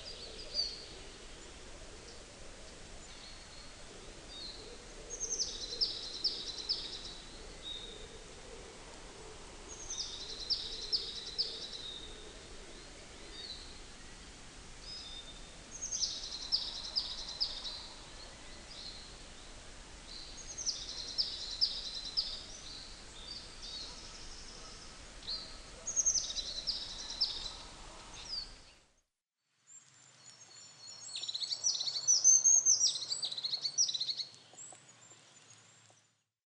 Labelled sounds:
European Crested Tit (Lophophanes cristatus)
- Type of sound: song